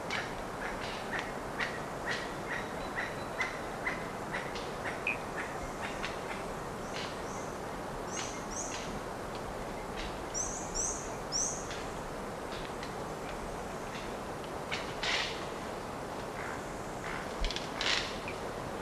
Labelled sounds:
Black-billed Mountain Toucan (Andigena nigrirostris)
- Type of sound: non vocal